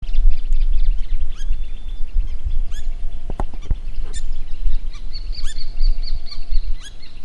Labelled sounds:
White-fronted Woodpecker (Melanerpes cactorum)
- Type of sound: call
- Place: Ridge between Pulquina and Saipina, Santa Cruz dept., Bolivia
- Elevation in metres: 1700
- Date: 2013-07-29 10:30